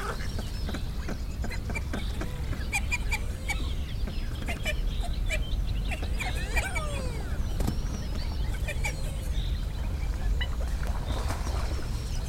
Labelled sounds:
Common Pochard (Aythya ferina)
- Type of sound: call